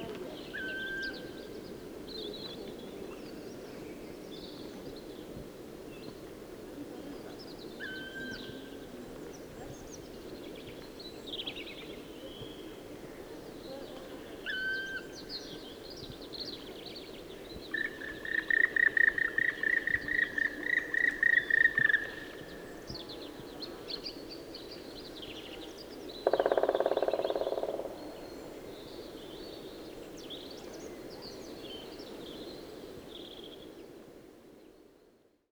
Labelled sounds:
Black Woodpecker (Dryocopus martius)